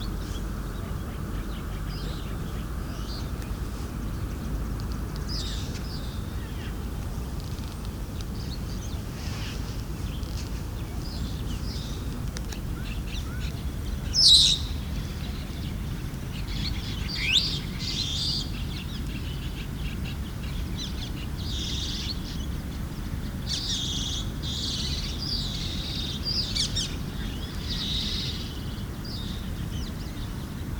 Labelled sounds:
Senegal Parrot (Poicephalus senegalus)
- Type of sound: call